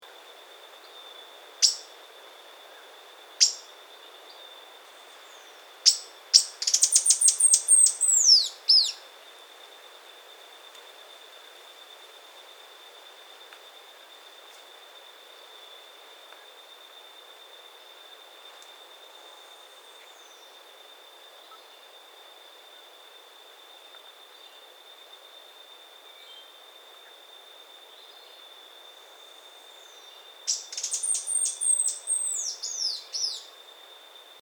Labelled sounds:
Pacific Tuftedcheek (Pseudocolaptes johnsoni)
- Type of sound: call, song
- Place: Road to San Jose del Palmar, Serrania de las Paraguas, Choco, Colombia
- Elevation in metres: 1620
- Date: 2008-07-31 10:20
- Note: call and song in response to playback of XC 22179; both members of a pair singing here